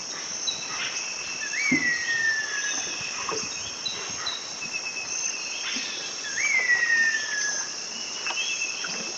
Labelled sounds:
Cinnamon Attila (Attila cinnamomeus)
- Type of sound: call
- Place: Cuyabeno National Park, Scumbios, Ecuador
- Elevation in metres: 220
- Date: 2013-05-03 06:30
- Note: In varzea forest along the rio Cuyabeno. Sounded like it came from about mid-height. I was in a canoe so difficult to chase it and it didn't come in to this recording